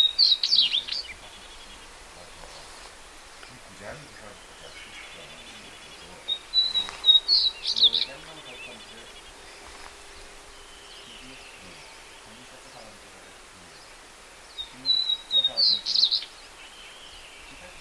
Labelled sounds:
White-bellied Redstart (Luscinia phaenicuroides)
- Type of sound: song